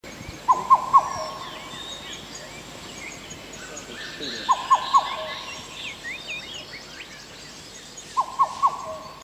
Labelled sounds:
Madagascar Cuckoo (Cuculus rochii)
- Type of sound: song
- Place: Ampijoroa Station, Ankarafonsika NP, Mahajanga Prov., Madagascar
- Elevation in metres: 320
- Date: 2001-11-13